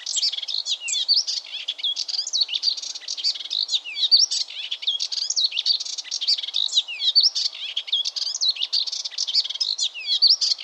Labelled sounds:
Melodious Warbler (Hippolais polyglotta)
- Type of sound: song